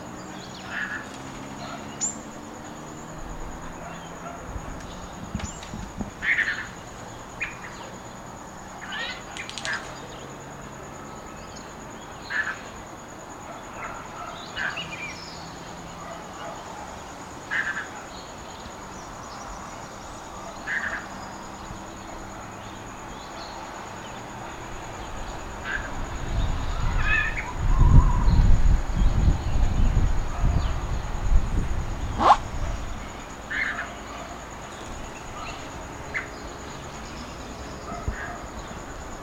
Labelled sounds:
Cape Robin-Chat (Cossypha caffra)
- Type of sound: song